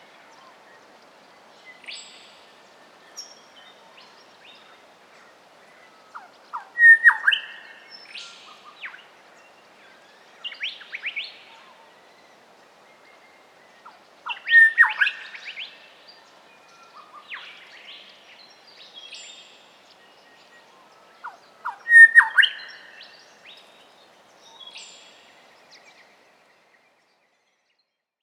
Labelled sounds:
Grey Shrikethrush (Colluricincla harmonica)
- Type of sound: song